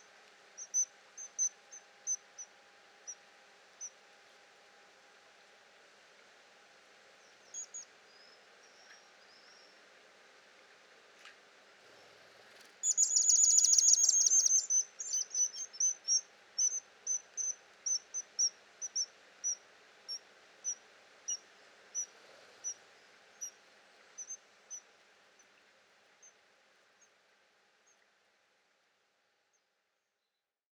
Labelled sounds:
White-throated Dipper (Cinclus cinclus)
- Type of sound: begging call